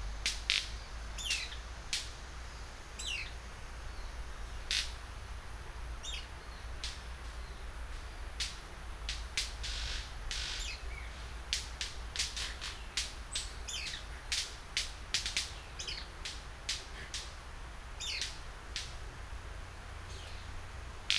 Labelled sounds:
Golden-collared Manakin (Manacus vitellinus)